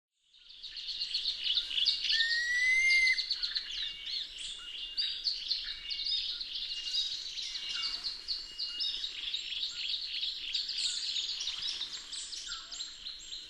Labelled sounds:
Buff-spotted Woodpecker (Pardipicus nivosus)
- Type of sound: call
- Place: The Neck, Bwindi NP, Kinkiizi, Kanungu, Western Region, Uganda
- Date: 2022-06-28 08:00